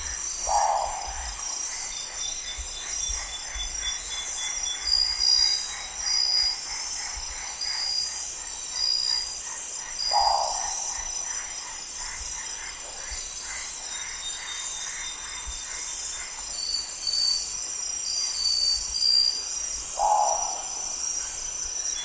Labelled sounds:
Moluccan Scops Owl (Otus magicus)
- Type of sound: call